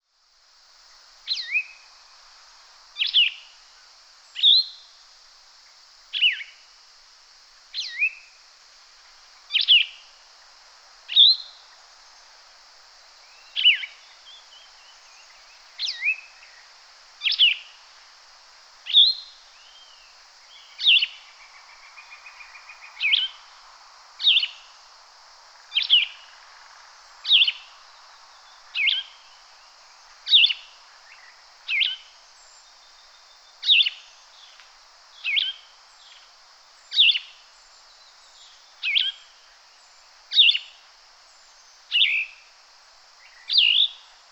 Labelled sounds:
Plumbeous Vireo (Vireo plumbeus)
- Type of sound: song
- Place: Cave Creek, Chiricahua Mountains, Cochise County, Arizona, United States
- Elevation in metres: 1550
- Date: 2007-07-07 08:33
- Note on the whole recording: After playback, which may be responsible for the rapid song rate (33 songs in 1 min)